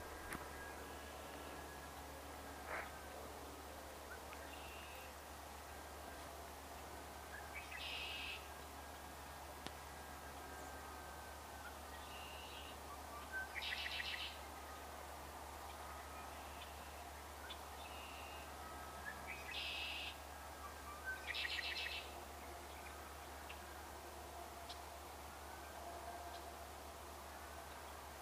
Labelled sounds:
Red-winged Blackbird (Agelaius phoeniceus)